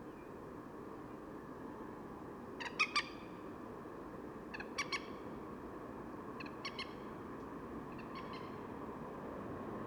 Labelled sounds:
Common Moorhen (Gallinula chloropus)
- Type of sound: nocturnal flight call
- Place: Leno, Provincia di Brescia, Lombardia, Italy
- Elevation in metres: 70
- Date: 2023-03-18 00:30